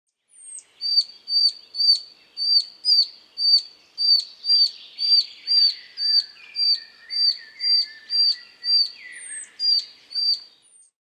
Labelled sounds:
Collared Flycatcher (Ficedula albicollis)
- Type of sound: alarm call
- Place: Kvasovo, Berehivs'kyi district, Zakarpattia Oblast, Ukraine
- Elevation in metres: 120
- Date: 2023-04-29 12:10